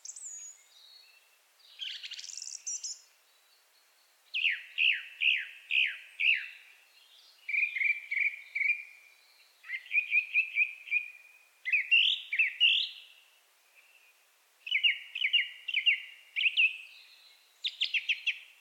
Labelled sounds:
Song Thrush (Turdus philomelos)
- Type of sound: song